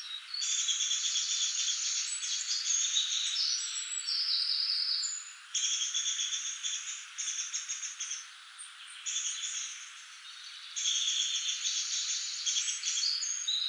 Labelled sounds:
Song Thrush (Turdus philomelos)